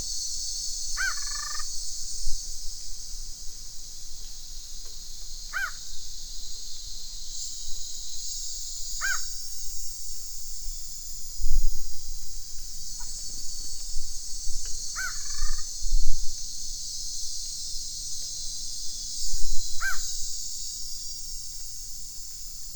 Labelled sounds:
Black-crowned Antshrike (Thamnophilus atrinucha)
- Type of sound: song
- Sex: male
- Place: Pipeline Road, Soberania National Park, Panama
- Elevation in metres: 70
- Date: 2018-07-03 09:55
- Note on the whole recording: A male calling from a branch about 4 m above my head